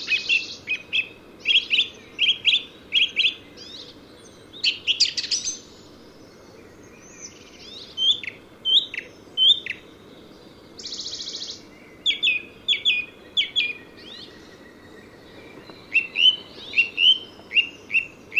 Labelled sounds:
Song Thrush (Turdus philomelos)
- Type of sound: song